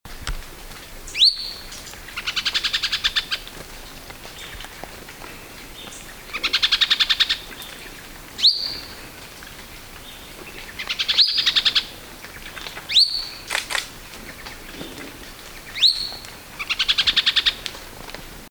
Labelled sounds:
Black-capped Antwren (Herpsilochmus atricapillus)
- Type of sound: call
- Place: Provincia de Chiquitos, Departamento de Santa Cruz, Bolivia
- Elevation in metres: 320
- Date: 2019-05-13 07:10